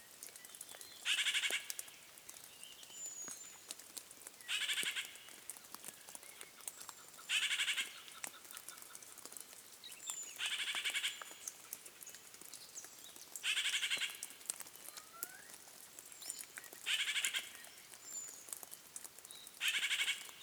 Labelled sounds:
White-winged Grosbeak (Mycerobas carnipes)
- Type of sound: call